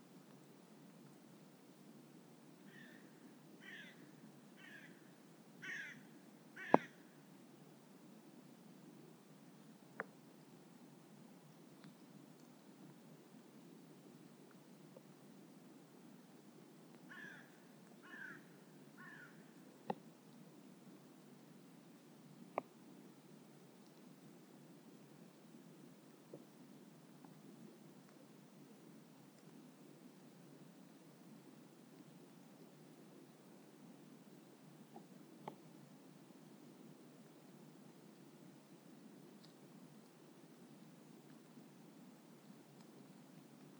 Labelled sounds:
Carrion Crow (Corvus corone)
- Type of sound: call
- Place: Bobingen / Schwettinger -in Bayern, Germany
- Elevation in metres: 516
- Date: 2020-11-01